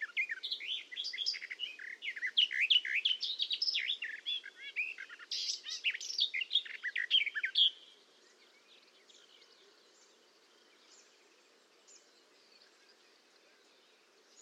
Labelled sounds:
Garden Warbler (Sylvia borin)
- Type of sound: song